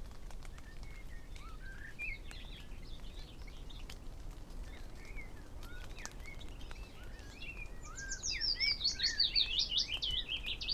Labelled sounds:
Willow Warbler (Phylloscopus trochilus)
- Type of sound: song